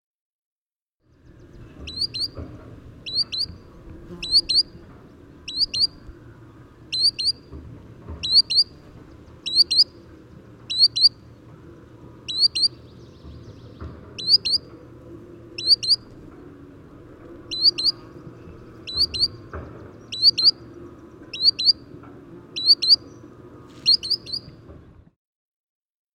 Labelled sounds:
Solitary Sandpiper (Tringa solitaria)
- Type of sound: alarm call
- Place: Peace River B (near Goodlow), Peace River, British Columbia, Canada
- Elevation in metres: 750
- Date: 2018-06-16 15:30
- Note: One of a pair of Solitary Sandpiper sounding an alarm call from the middle of an access road into a pumping station (which you can vaguely hear operating in the background)